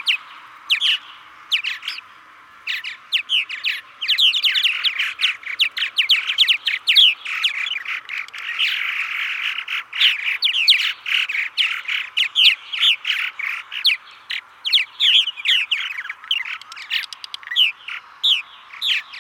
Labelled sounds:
Purple Martin (Progne subis)